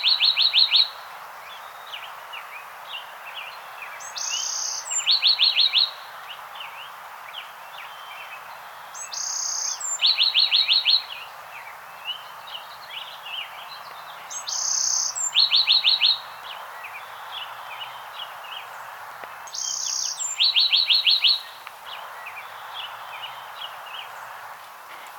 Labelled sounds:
Bewick's Wren (Thryomanes bewickii)
- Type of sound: song